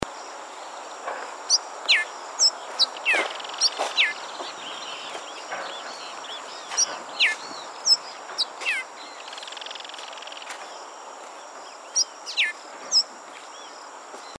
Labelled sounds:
Olivaceous Saltator (Saltator olivascens)
- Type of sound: song
- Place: Weg naar zee, Suriname
- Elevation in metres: 1
- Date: 2011-03-11 09:00
- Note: Natural song from a bird perched in a Mimosa-like plant along tidal ditch in marsh